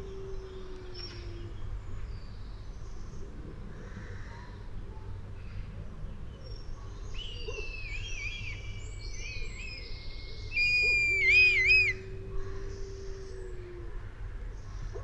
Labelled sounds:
Red Kite (Milvus milvus)
- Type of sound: call